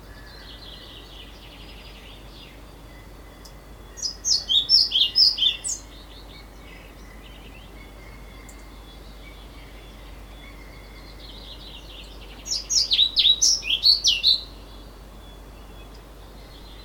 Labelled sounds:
European Pied Flycatcher (Ficedula hypoleuca)
- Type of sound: song